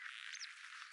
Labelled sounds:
Western Yellow Wagtail (Motacilla flava)
- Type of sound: call
- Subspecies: lutea
- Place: Nyandarua County, Kenya
- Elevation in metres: 2400
- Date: 2019-02-16 11:00